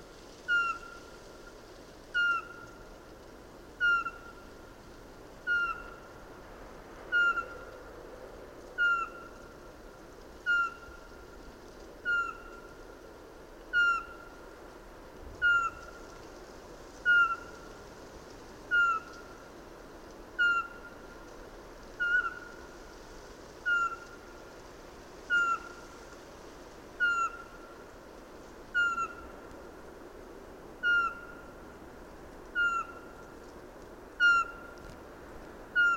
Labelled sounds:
Eurasian Pygmy Owl (Glaucidium passerinum)
- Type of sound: song